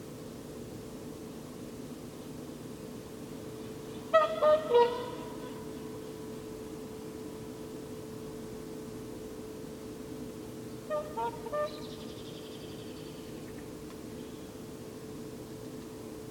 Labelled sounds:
Whooper Swan (Cygnus cygnus)
- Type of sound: call, flight call, nocturnal flight call
- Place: Great Britain (near Scopwick), Lincolnshire, England, United Kingdom
- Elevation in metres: 20
- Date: 2021-03-31 01:05
- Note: Recorder runs all night in garden in rural Lincolnshire. This is an excerpt from a longer recording that captures the clearest calls